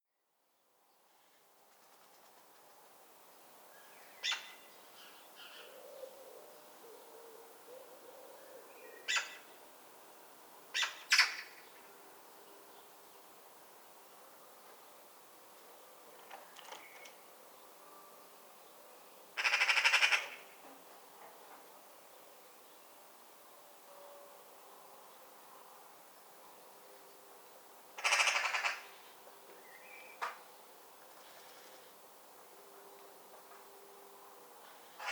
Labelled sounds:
Eurasian Magpie (Pica pica)
- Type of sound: call
- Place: Arnhem, Arnhem, Gelderland, Netherlands
- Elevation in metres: 10
- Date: 2017-06-17 06:12